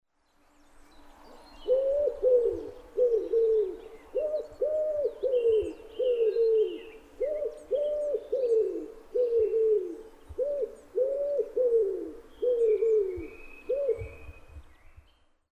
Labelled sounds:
Common Wood Pigeon (Columba palumbus)
- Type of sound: song
- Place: Zwierzyniecki Forest Nature Reserve, Białystok, Podlaskie Voivodeship, Poland
- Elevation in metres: 160
- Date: 2016-05-01 08:00
- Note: habitat: temperate mixed forest, urban area